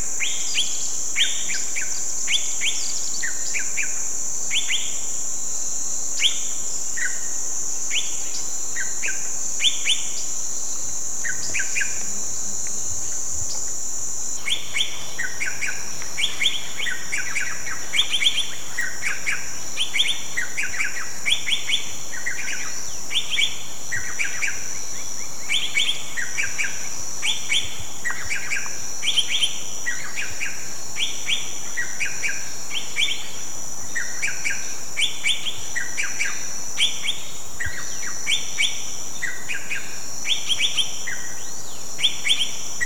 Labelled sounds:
Selva Cacique (Cacicus koepckeae)
- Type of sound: call